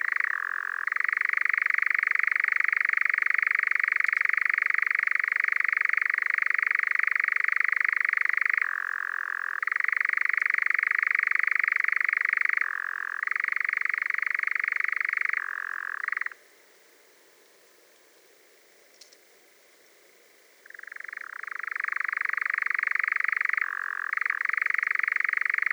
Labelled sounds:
European Nightjar (Caprimulgus europaeus)
- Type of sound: song